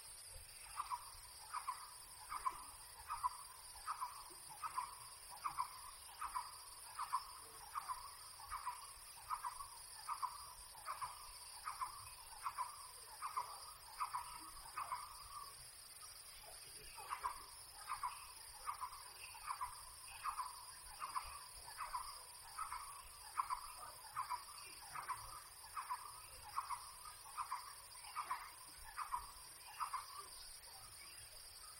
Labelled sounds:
Moustached Barbet (Psilopogon incognitus)
- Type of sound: call
- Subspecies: eurous
- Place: (Phnom Aoral) ឃុំ ត្រពាំងជោ, ស្រុកឱរ៉ាល់, ខេត្តកំពង់ស្ពឺ, Cambodia
- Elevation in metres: 1700
- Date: 2015-02-15 10:30